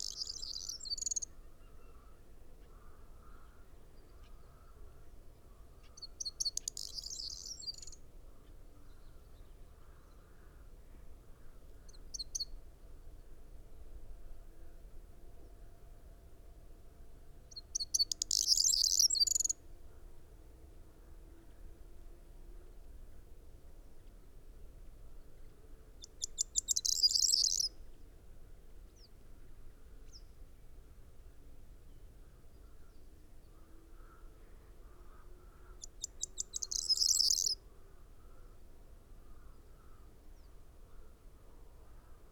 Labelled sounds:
Corn Bunting (Emberiza calandra)
- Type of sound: song